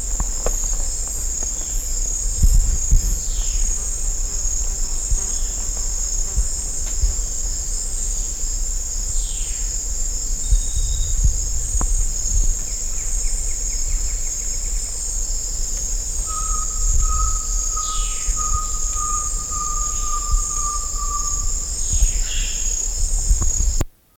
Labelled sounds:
Rusty-belted Tapaculo (Liosceles thoracicus)
- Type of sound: song